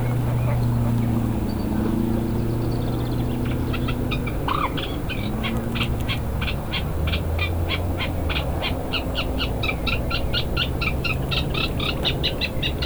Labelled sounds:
Eurasian Reed Warbler (Acrocephalus scirpaceus)
- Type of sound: song